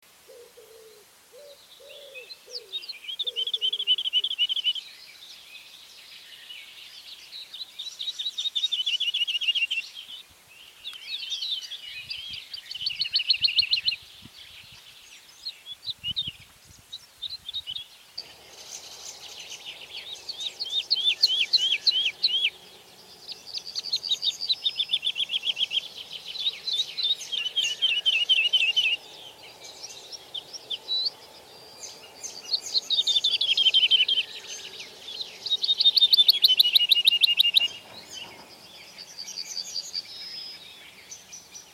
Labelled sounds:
Woodlark (Lullula arborea)
- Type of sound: song
- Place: Gomel Region, Turov, Belarus
- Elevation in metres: 120
- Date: 2012-06-20